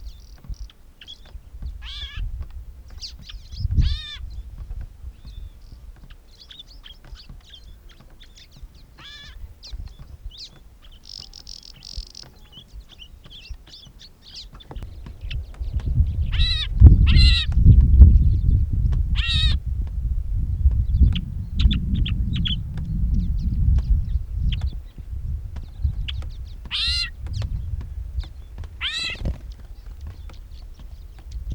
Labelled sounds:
Cape Longclaw (Macronyx capensis)
- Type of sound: call
- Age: adult
- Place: Helderfontein, Willows, Bloemfontein, Free State, South Africa
- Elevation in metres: 1400
- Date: 2023-04-01 08:30